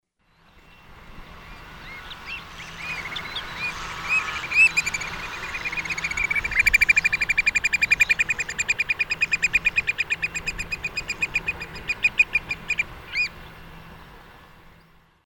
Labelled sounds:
American Oystercatcher (Haematopus palliatus)
- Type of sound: call
- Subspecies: pitanay
- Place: Guayas: "Ecuasal", near Salinas, Santa Elena Peninsula, Ecuador
- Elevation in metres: 10